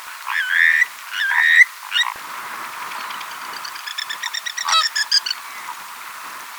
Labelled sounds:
Blacksmith Lapwing (Vanellus armatus)
- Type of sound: call
- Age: adult
- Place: Amboseli National Park, Kenya
- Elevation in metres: 1100
- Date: 2022-04-18 17:30